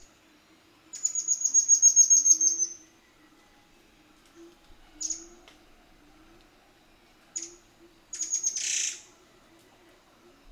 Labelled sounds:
Long-tailed Sibia (Heterophasia picaoides)
- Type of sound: call, song
- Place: Fraser's Hill, Pahang, Malaysia
- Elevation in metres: 1200
- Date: 2012-10-26 08:30